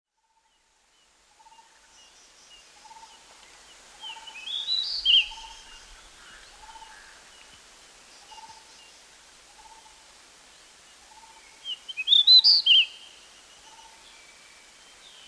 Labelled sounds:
Pied Bush Chat (Saxicola caprata)
- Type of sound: song
- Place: Cambodia Tmat Boey, Preah Vihear Province, Cambodia
- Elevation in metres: 100